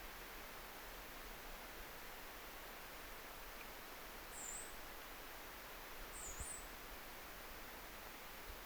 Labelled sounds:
Madeira Firecrest (Regulus madeirensis)
- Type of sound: call
- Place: Levada dos Cedros, Madeira, Portugal
- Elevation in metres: 1100
- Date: 2022-02-10 12:01
- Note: Bird calling from the canopy. No edits